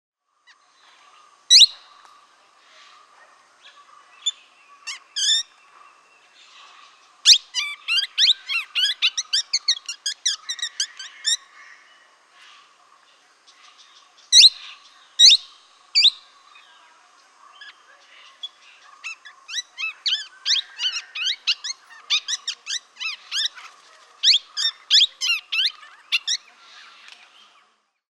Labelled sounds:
Plum-headed Parakeet (Psittacula cyanocephala)
- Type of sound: song
- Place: Thekkady--Bamboo Grooves, Kumily Thekkady Road, Idukki County, Kerala, India
- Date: 2017-04-12 16:30